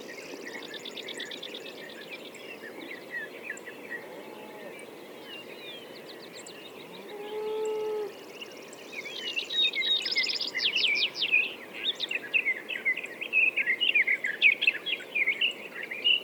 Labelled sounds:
Vesper Sparrow (Pooecetes gramineus)
- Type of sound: song